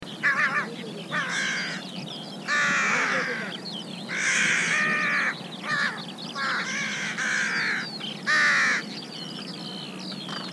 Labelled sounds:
Rook (Corvus frugilegus)
- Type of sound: call
- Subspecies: pastinator
- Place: Inner Mongolia, nr Tumuji Town, China
- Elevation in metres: 130
- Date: 2012-07-09 11:05